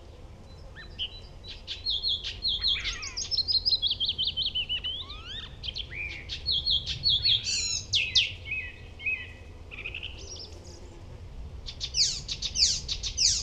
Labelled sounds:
Icterine Warbler (Hippolais icterina)
- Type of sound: song